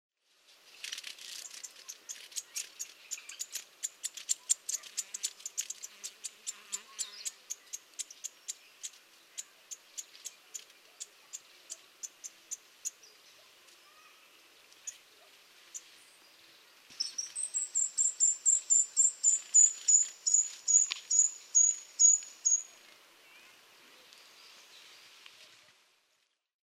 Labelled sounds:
Speckled Piculet (Picumnus innominatus)
- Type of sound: call
- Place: Baijnath, Uttarakhand, India
- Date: 2019-04-15 17:00
- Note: Interaction calls and song